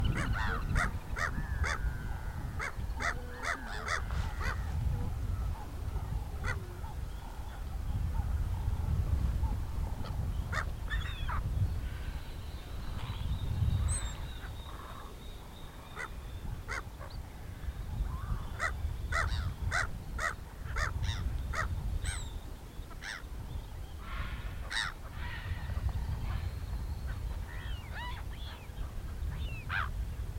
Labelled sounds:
Grey-headed Gull (Chroicocephalus cirrocephalus)
- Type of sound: call
- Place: Lake Nakuru National Park, Kenya
- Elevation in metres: 1800
- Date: 2016-12-24 11:30